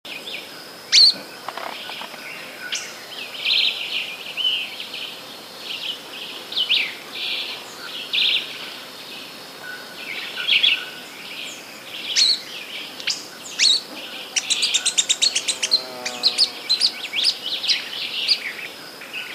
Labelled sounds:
Restinga Tyrannulet (Phylloscartes kronei)
- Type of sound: call, song
- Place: Reserva Volta Velha, Itapoá, SC, Brazil
- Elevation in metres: 10
- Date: 2008-12-26 07:30